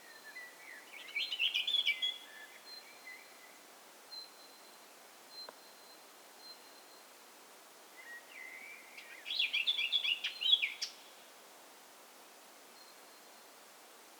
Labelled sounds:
Hume's Whitethroat (Curruca althaea)
- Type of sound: song